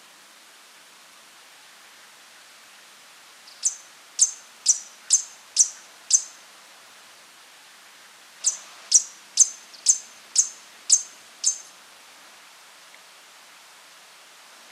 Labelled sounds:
Sparkling Violetear (Colibri coruscans)
- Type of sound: song